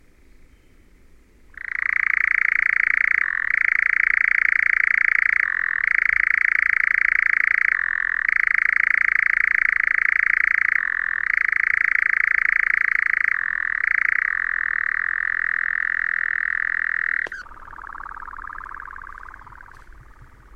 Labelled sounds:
European Nightjar (Caprimulgus europaeus)
- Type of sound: song
- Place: Jönköping, Jönköpings län, Sweden
- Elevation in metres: 240
- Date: 2014-05-25 22:30